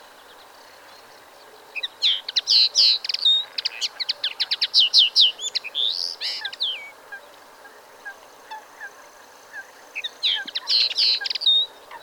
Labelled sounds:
Common Linnet (Linaria cannabina)
- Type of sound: song
- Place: Saint-Vigor-d'Ymonville, Seine-Maritime, Normandie, France
- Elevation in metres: 0
- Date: 2019-04-22 06:00
- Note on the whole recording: Tascam DR05 and Wildtronics parabole And Pelophylax kl. esculentus